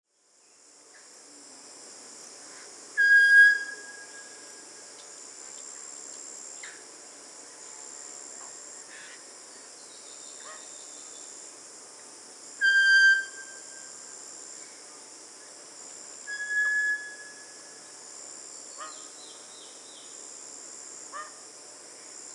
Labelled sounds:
Eclectus Parrot (Eclectus roratus)
- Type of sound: call
- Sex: male
- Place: Waigeo, Raja Ampat Islands, West Papua, Indonesia
- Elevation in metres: 750
- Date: 2014-12-28 16:35